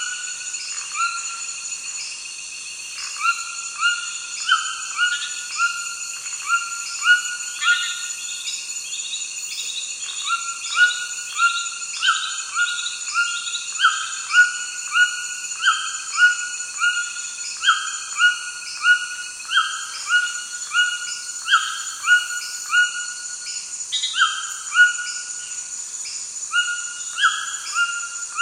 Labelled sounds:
White-throated Toucan (Ramphastos tucanus)
- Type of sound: call